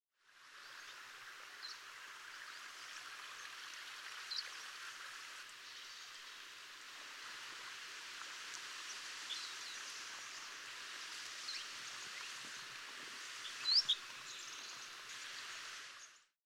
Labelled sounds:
Scarlet Finch (Carpodacus sipahi)
- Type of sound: call
- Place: Eagle Nest, Lama camp area, Arrunachal Pradesh, India
- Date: 2018-03-30 08:00
- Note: Soft calls of foraging birds